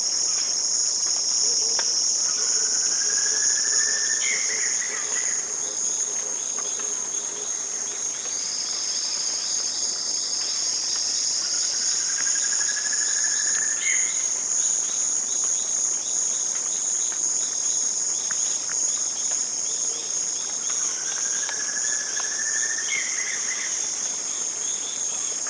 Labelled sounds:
Greyish Mourner (Rhytipterna simplex)
- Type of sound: song
- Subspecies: frederici
- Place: Cuyabeno National Park, Scumbios, Ecuador
- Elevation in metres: 220
- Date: 2013-05-10 08:50